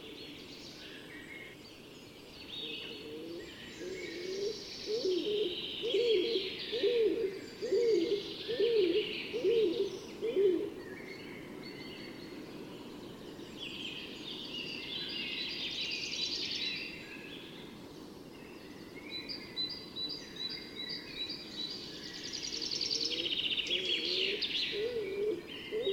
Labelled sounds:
Stock Dove (Columba oenas)
- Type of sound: Song